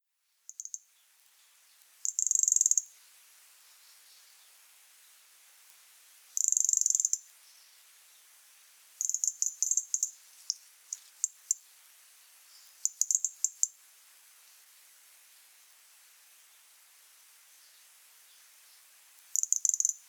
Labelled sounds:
Blue-fronted Redstart (Phoenicurus frontalis)
- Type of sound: call
- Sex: male
- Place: between Ulleri and Ghorepani, western region, Nepal
- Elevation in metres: 2105
- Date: 1987-01-07 13:00